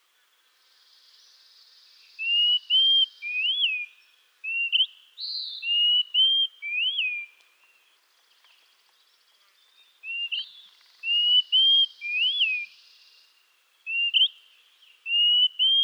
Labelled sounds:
Greater Pewee (Contopus pertinax)
- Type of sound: song